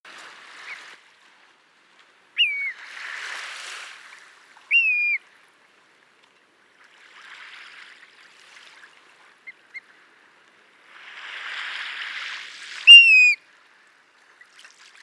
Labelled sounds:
Grey Plover (Pluvialis squatarola)
- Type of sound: call
- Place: Viareggio, Lucca, Tuscany, Italy
- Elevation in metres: 0
- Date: 2013-10-05 13:00
- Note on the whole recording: 2 birds feeding on a small beach of a touristic harbour